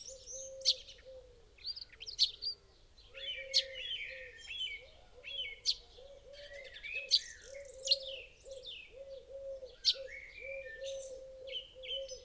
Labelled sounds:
Eurasian Tree Sparrow (Passer montanus)